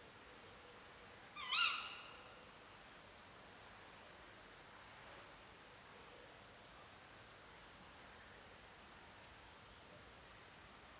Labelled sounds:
Tawny Owl (Strix aluco)